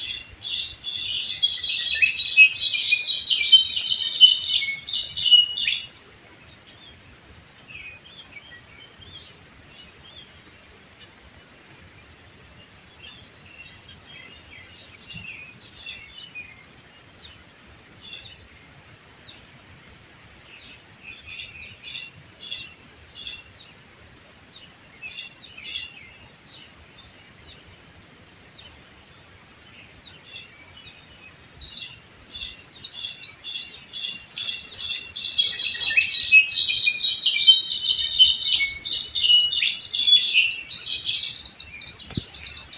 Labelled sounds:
Brown-backed Solitaire (Myadestes occidentalis)
- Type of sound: song
- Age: adult
- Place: Micoxtla, Xico, Veracruz, Mexico
- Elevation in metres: 2000
- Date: 2021-06-02 12:30